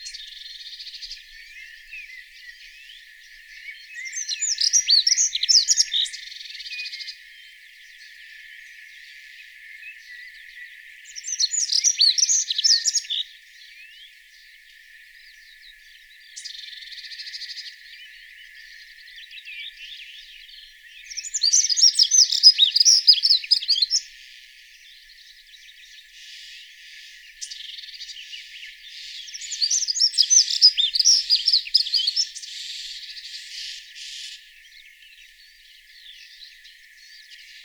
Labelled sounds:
Dunnock (Prunella modularis)
- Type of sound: song